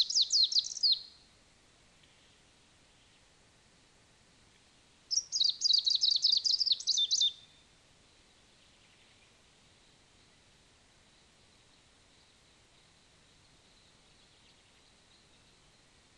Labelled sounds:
Greenish Warbler (Phylloscopus trochiloides)
- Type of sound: song